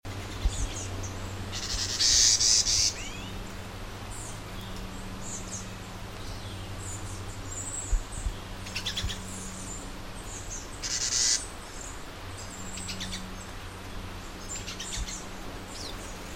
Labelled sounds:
Bewick's Wren (Thryomanes bewickii)
- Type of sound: call
- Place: Rocky Point Bird Observatory, Metchosin, Vancouver Island, BC, Canada
- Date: 2012-08-06 12:08
- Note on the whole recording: good recording of buzz calls from BEWR, plus high seee calls from BEWR. Recorded on a Marantz PMD661 recorder using a Sennheiser ME66 microphone